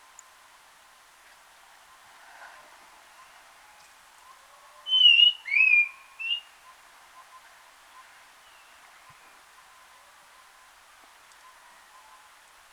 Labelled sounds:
Long-billed Thrush (Zoothera monticola)
- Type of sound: song